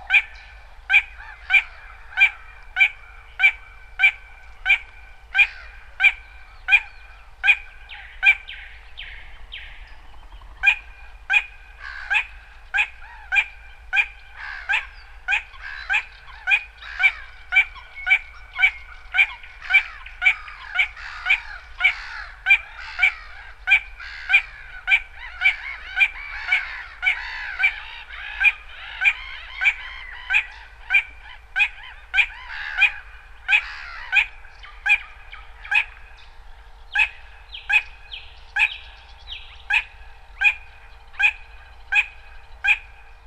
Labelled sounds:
Little Crake (Zapornia parva)
- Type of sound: song